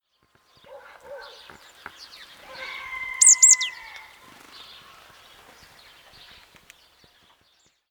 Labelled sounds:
Marsh Tit (Poecile palustris)
- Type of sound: call
- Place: Celic Dere Monastery, Comuna Frecăței, Județul Tulcea, Romania
- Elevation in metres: 110
- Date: 2019-11-26 15:00